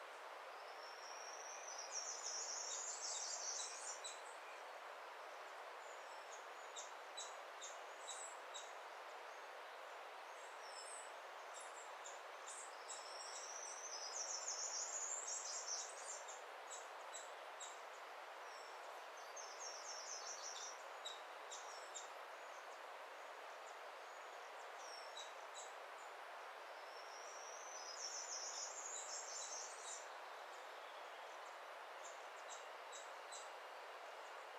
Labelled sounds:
Streak-capped Treehunter (Thripadectes virgaticeps)
- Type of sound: song
- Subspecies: virgaticeps
- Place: Pichincha: Angel Paz, Ecuador
- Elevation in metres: 1700
- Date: 2023-09-12 06:00